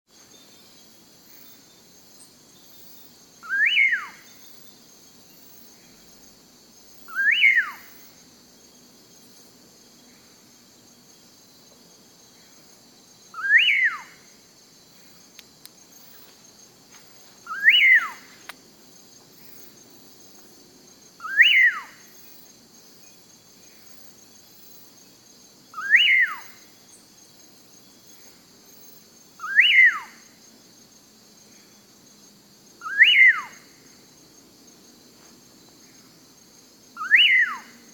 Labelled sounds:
Pauraque (Nyctidromus albicollis)
- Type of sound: song
- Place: La Selva Biological Station, Costa Rica
- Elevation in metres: 60
- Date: 2016-03-04 21:00
- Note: Recorded on mobile phone; bird sitting on concrete path; calling